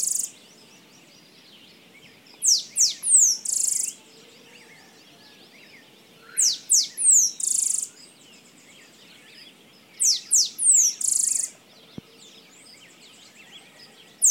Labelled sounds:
Black-capped Sparrow (Arremon abeillei)
- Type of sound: song